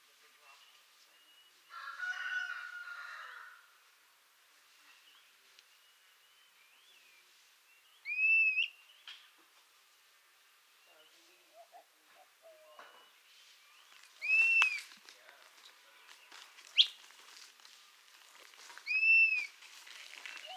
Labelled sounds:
Dusky-capped Flycatcher (Myiarchus tuberculifer)
- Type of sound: call